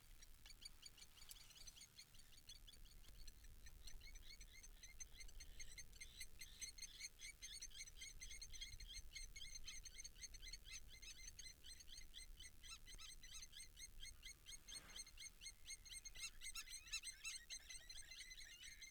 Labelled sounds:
Blacksmith Lapwing (Vanellus armatus)
- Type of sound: alarm call
- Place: Kalabo, Western Province, Zambia
- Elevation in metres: 1000
- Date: 2022-05-19 10:30